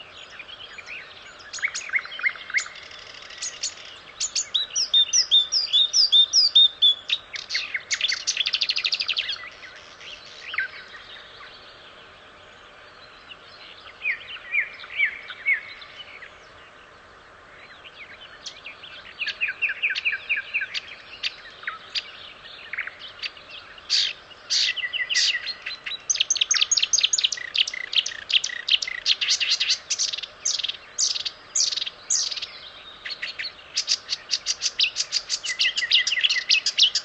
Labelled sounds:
Marsh Warbler (Acrocephalus palustris)
- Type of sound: song